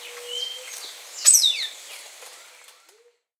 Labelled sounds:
Groove-billed Ani (Crotophaga sulcirostris)
- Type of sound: call
- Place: Mana Dulce, Cundinamarca, Colombia
- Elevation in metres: 380
- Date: 2020-03-28 10:00